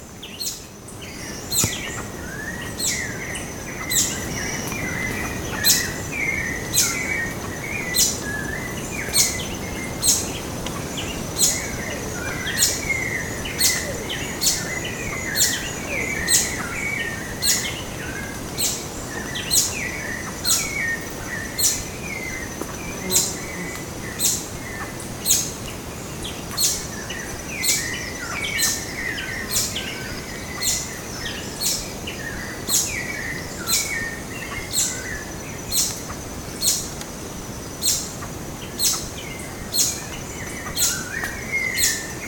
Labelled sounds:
Buff-browed Foliage-gleaner (Syndactyla rufosuperciliata)
- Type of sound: call
- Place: PP Urugua-i, Misiones, Argentina
- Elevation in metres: 320
- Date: 2018-11-29 18:30